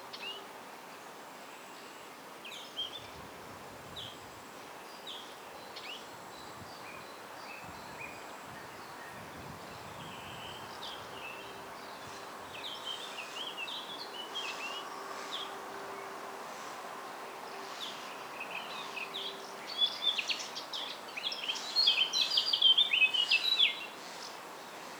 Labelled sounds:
Eurasian Blackcap (Sylvia atricapilla)
- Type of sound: song